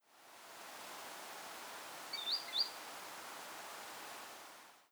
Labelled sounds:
Green Sandpiper (Tringa ochropus)
- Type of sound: nocturnal flight call
- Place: Tartu, Tartu City, Tartu maakond, Estonia
- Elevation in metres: 70
- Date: 2020-08-07 03:30
- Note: Heavy editing